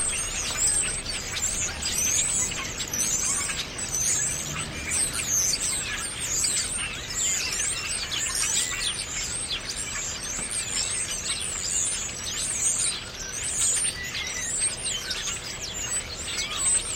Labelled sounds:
Common Starling (Sturnus vulgaris)
- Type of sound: song